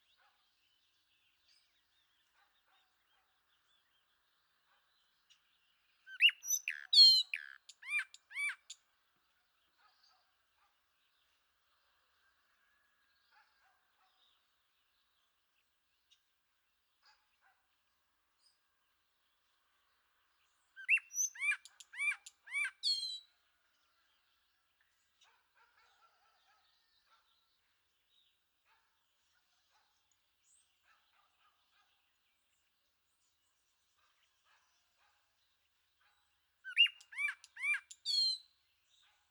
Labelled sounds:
Blue Mockingbird (Melanotis caerulescens)
- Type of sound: song